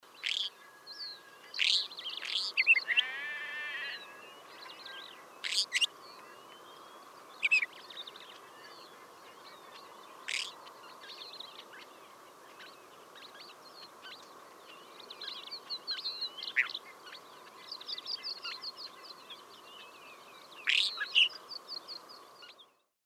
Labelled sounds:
Capped Wheatear (Oenanthe pileata)
- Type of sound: call
- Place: South of Lambert's Bay, Western Cape, South Africa
- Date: 2017-09-24 08:00